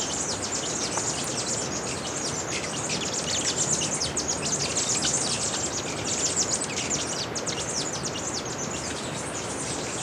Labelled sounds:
Tyrian Metaltail (Metallura tyrianthina)
- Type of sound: call